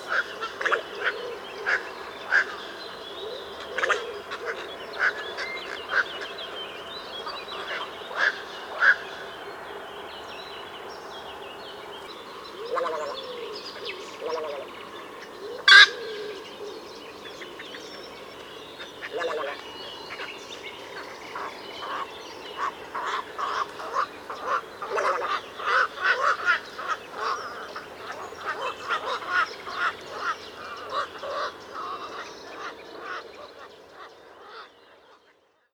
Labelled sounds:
Western Cattle Egret (Bubulcus ibis)